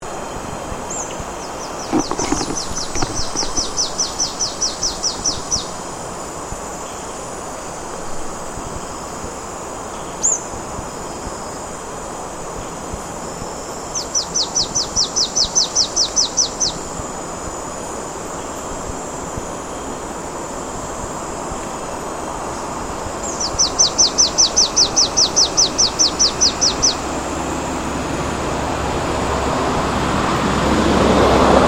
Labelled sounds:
Black Sunbird (Leptocoma aspasia)
- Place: Mile 38, Freeport, Mimika, Papua, Indonesia
- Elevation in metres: 200
- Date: 2000-08-06 15:00